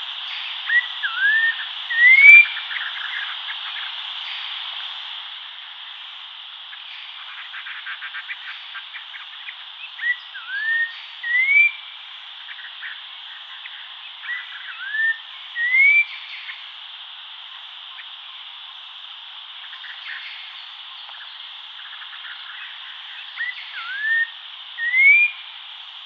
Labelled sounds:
Tanzanian Illadopsis (Illadopsis distans)